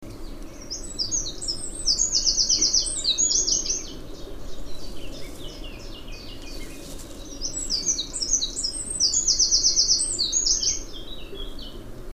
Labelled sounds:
Eurasian Wren (Troglodytes troglodytes)
- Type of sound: song
- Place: F65 - AGOS-VIDALOS, Le Pibeste, France
- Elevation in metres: 300
- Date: 2010-05-28
- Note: A song without trill